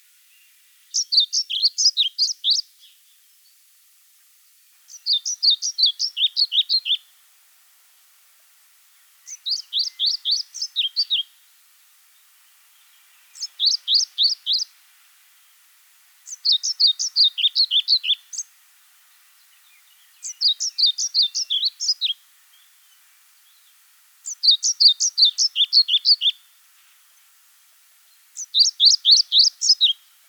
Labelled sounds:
European Pied Flycatcher (Ficedula hypoleuca)
- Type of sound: song
- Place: Birkenfeld (near Idar-Oberstein), Rheinland-Pfalz, Germany
- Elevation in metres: 300
- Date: 1995-05-10 06:41